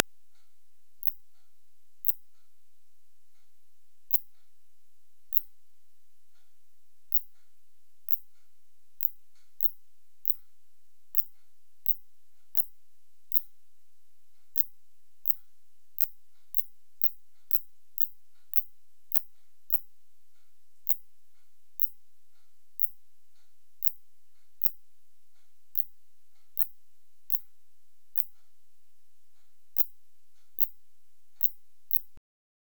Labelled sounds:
Mediterranean Katydid (Phaneroptera nana)
- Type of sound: ? calling song
- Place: Baden-Württemberg, Heidelberg, 28 vii 2018, coll. Martina Heller, location:, Germany
- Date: 2018-08-01 02:03